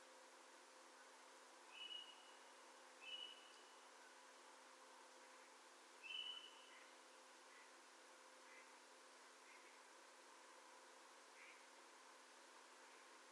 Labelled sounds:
Eurasian Stone-curlew (Burhinus oedicnemus)
- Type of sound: nocturnal flight call